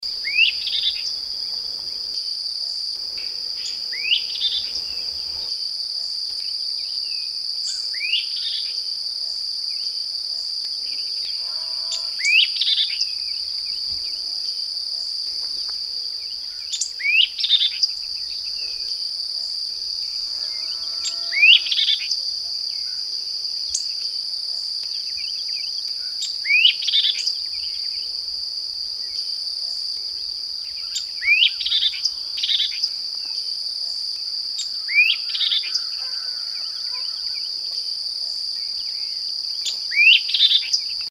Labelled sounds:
White-eyed Vireo (Vireo griseus)
- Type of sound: song
- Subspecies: griseus
- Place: Joachim Bible Refuge, Green County, Tennessee, United States
- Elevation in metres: 150
- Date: 2012-06-17